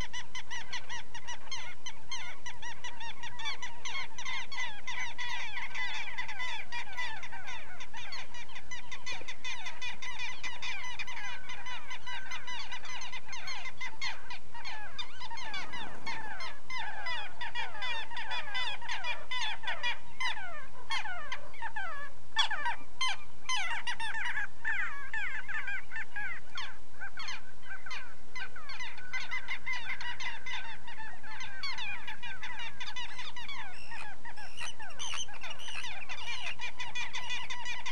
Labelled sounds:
Little Gull (Hydrocoloeus minutus)
- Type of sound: call